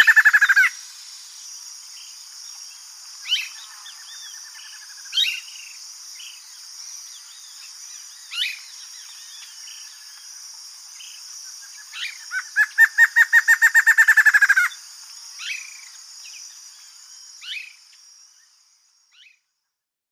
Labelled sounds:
Chestnut-backed Antshrike (Thamnophilus palliatus)
- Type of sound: song